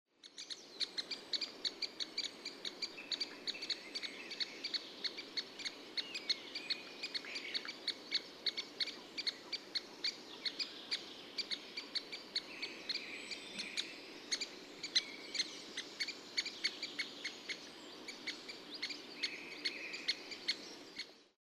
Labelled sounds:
Eurasian Three-toed Woodpecker (Picoides tridactylus)
- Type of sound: call
- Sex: female, male
- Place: Knyszyn Forest (near Kopna Góra), Podlaskie, Poland
- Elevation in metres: 160
- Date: 2018-04-17 07:30
- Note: habitat: temperate coniferous forest behaviour: pair of birds calling in territory